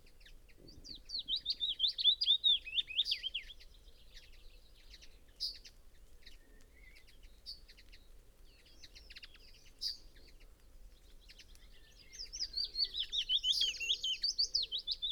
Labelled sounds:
Willow Warbler (Phylloscopus trochilus)
- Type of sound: song